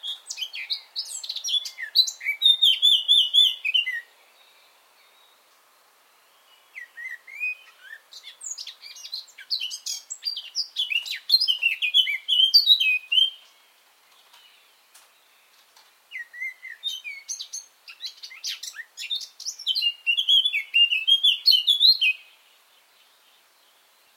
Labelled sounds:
Eurasian Blackcap (Sylvia atricapilla)
- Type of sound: song